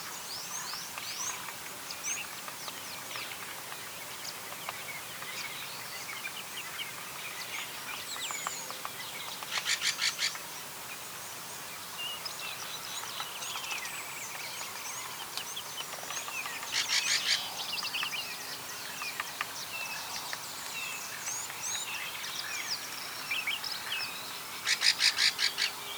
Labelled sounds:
Cardinal Woodpecker (Dendropicos fuscescens)
- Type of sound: call